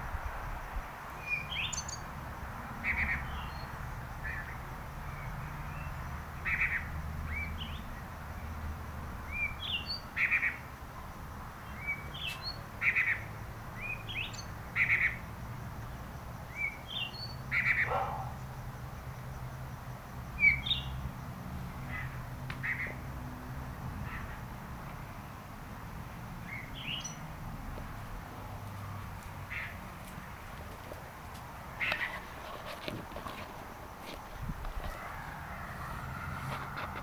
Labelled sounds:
Cape Robin-Chat (Cossypha caffra)
- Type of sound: call